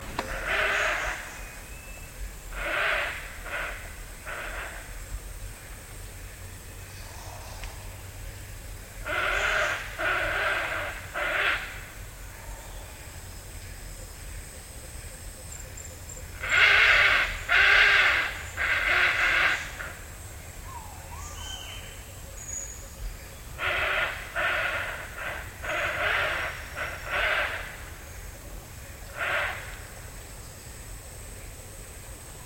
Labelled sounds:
Black Hornbill (Anthracoceros malayanus)
- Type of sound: call
- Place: Sumatra; Way Kambas, Indonesia
- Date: 2004-03-11
- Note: Previously published on AVoCet as AV4822. Certainty: 100%. ID determined by: not specifically indicated; recordist normally sees birds recorded and indicates if any question. GPS: GeoHack